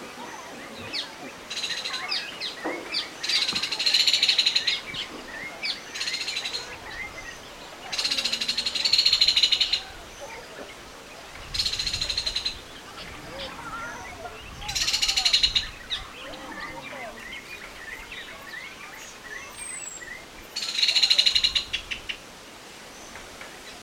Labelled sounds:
African Thrush (Turdus pelios)
- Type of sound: alarm call
- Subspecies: centralis
- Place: Gwassi Hills, Kenya
- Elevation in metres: 1870
- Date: 2014-11-04 14:30
- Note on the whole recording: A pair of birds in cultivation at forest edge alarming at a Long-crested Eagle